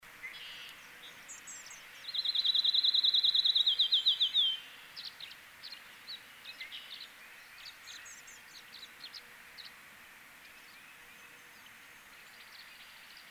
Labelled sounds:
Field Sparrow (Spizella pusilla)
- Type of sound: song
- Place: Lower Moreland (near Huntingdon Valley), Montgomery, Pennsylvania, United States
- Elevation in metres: 40
- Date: 2015-04-18 07:48